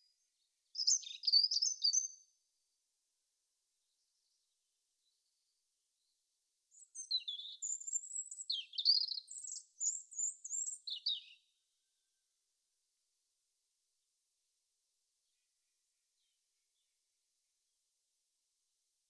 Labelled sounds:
European Robin (Erithacus rubecula)
- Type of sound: song